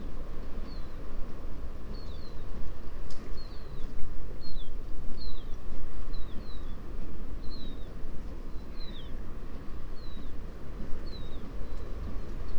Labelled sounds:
Eurasian Siskin (Spinus spinus)
- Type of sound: call
- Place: Inishbofin, Galway, Ireland
- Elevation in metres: 10
- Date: 2023-10-11 07:30